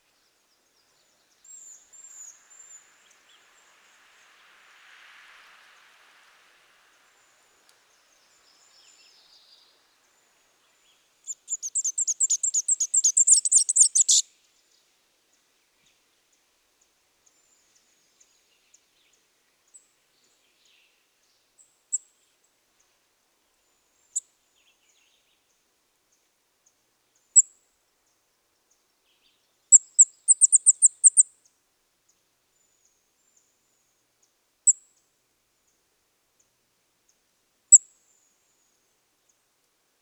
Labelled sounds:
Western Spindalis (Spindalis zena)